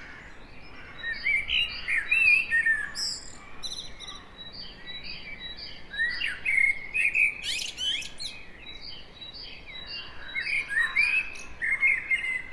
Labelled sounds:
Common Blackbird (Turdus merula)
- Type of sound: song